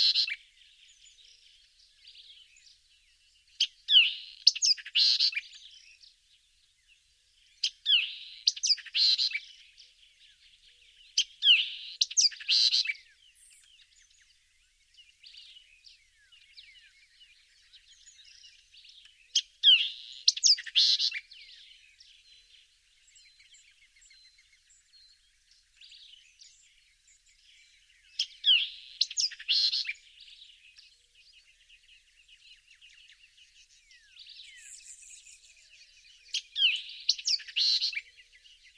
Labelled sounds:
White-eyed Vireo (Vireo griseus)
- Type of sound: song